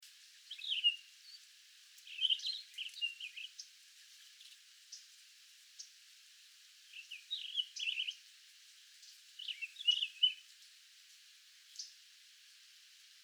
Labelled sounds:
Townsend's Solitaire (Myadestes townsendi)
- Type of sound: song
- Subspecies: townsendi
- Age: adult
- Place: Portal, Arizona, United States
- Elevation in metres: 1400
- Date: 2022-11-23 12:47
- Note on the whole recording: wintering bird that eventually went silent; interior, concealed perch, 10 m up under the canopy of an oak tree; I did not move and I did not adjust the gain, the bird simply transitioned several times into a whisper song, as though it was humming to itself, and then went silent at the end; wintering bird